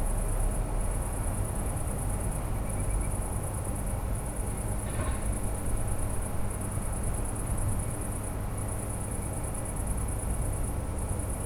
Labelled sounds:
Eurasian Whimbrel (Numenius phaeopus)
- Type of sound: nocturnal flight call
- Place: Fléron, Liège, Wallonie, Belgium
- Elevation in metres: 200
- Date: 2023-08-17 00:49